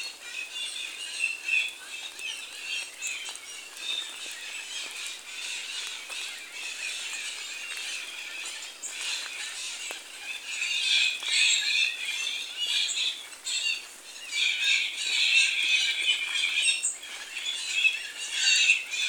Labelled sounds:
Golden-plumed Parakeet (Leptosittaca branickii)
- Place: La Cristalina (Neira, Caldas), Colombia
- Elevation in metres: 2500
- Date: 2024-02-26 14:25